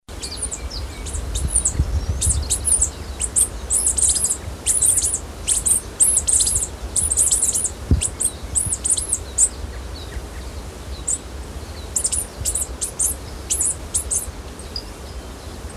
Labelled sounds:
Lacrimose Mountain Tanager (Anisognathus lacrymosus)
- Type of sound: song
- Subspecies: palpebrosus
- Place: Zamora-Chinchipe: near headquarters, Reserva Tapichalaca, Ecuador
- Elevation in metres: 2830
- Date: 2003-01-27 06:15